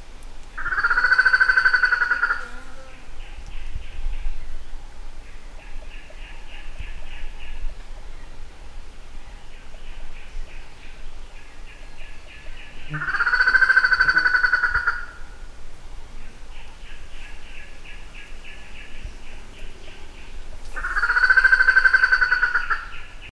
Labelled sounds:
Germain's Peacock-Pheasant (Polyplectron germaini)
- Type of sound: call